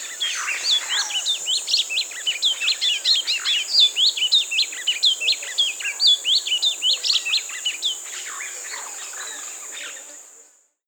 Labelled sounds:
Caqueta Seedeater (Sporophila murallae)
- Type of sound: song
- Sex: male
- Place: Reserva Natural Palmarí, Rio Javarí, AM, Brazil
- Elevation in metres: 80
- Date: 2020-09-18 17:00
- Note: Same ind as XC591956